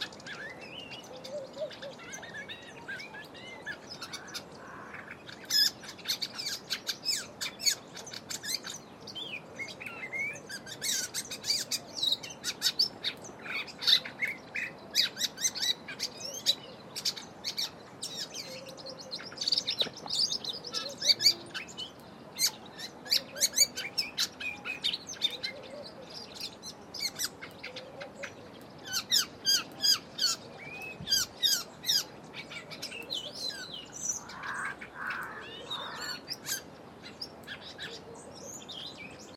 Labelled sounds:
Icterine Warbler (Hippolais icterina)
- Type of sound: song